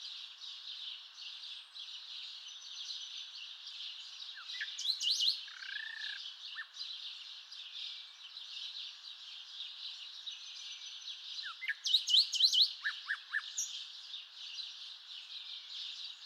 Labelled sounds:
Blue Mockingbird (Melanotis caerulescens)
- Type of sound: song